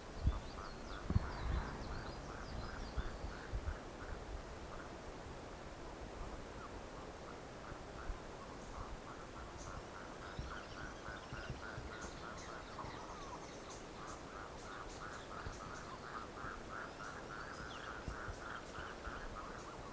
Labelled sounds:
Andean Guan (Penelope montagnii)
- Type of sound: call
- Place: Reserva Hidrográfica, Forestal, y Parque Ecológico Río Blanco, El Desquite - La Navarra, Manizales, Caldas, Colombia
- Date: 2002-07-01